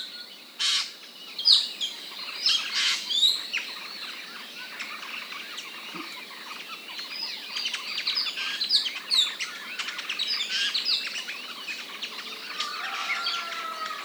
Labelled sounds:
Hair-crested Drongo (Dicrurus hottentottus)
- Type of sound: song